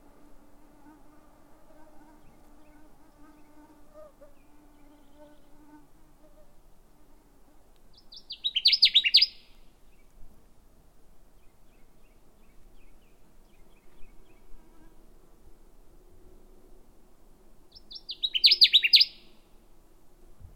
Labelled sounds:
Connecticut Warbler (Oporornis agilis)
- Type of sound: song